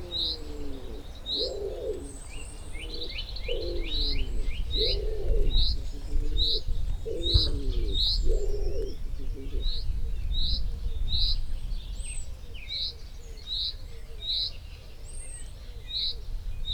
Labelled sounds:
Common Chaffinch (Fringilla coelebs)